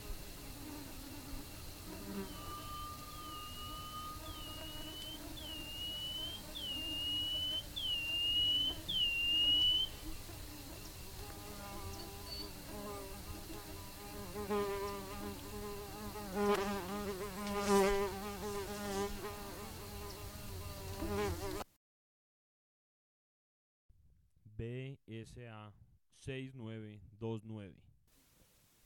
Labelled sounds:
Banded Antbird (Dichrozona cincta)